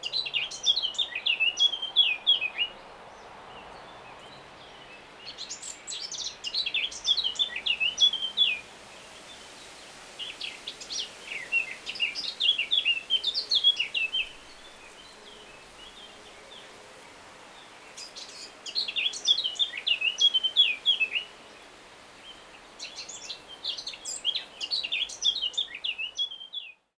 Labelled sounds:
Eurasian Blackcap (Sylvia atricapilla)
- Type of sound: song